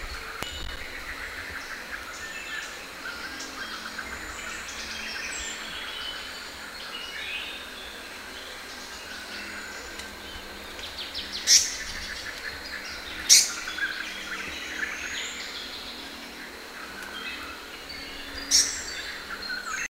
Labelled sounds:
Rufous-vented Paradise Flycatcher (Terpsiphone rufocinerea)